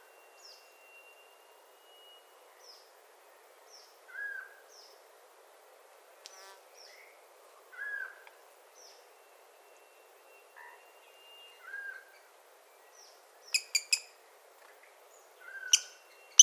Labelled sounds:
Brown-breasted Bamboo Tyrant (Hemitriccus obsoletus)